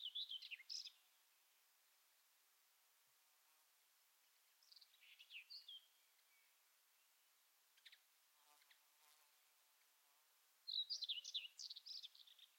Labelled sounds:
Common Whitethroat (Curruca communis)
- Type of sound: song